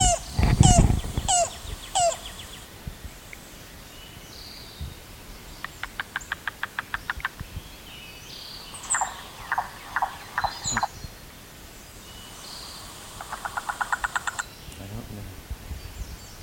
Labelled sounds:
Yellow-billed Cuckoo (Coccyzus americanus)
- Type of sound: call, song
- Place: Delaware Water Gap area, Warren Co., NJ, United States
- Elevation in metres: 120
- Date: 2020-05-25 09:00